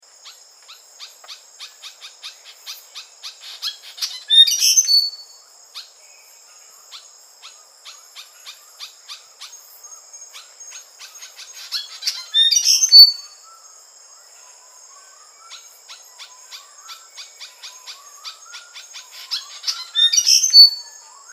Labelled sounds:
Black Thicket Fantail (Rhipidura maculipectus)
- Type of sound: call, song
- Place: Batanta Island, Indonesia
- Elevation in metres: 40
- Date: 2009-08-05